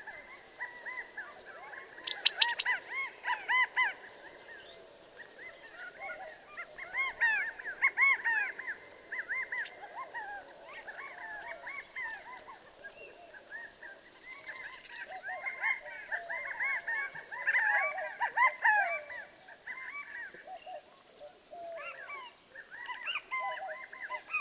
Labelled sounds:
California Quail (Callipepla californica)